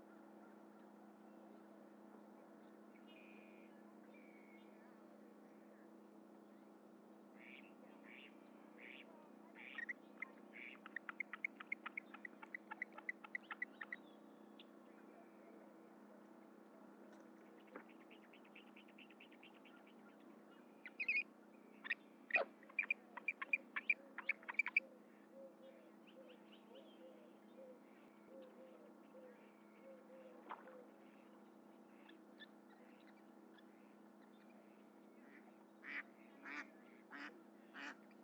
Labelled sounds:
Western Grebe (Aechmophorus occidentalis)